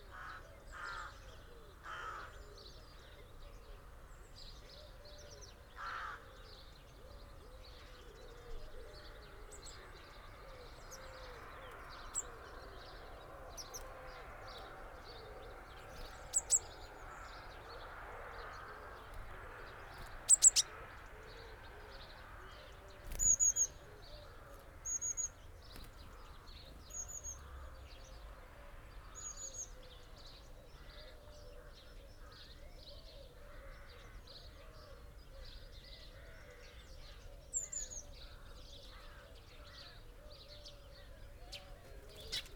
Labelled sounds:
Rook (Corvus frugilegus)